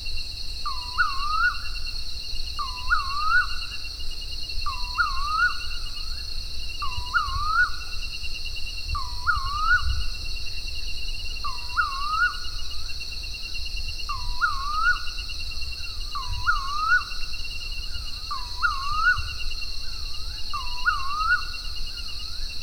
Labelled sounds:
Silky-tailed Nightjar (Antrostomus sericocaudatus)
- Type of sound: song